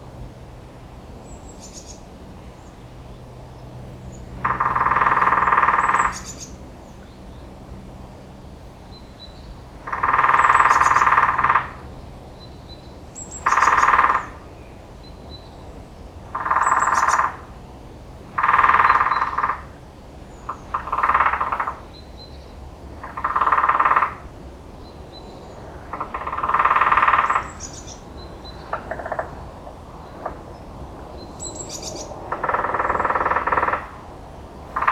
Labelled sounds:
Lesser Spotted Woodpecker (Dryobates minor)
- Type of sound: drumming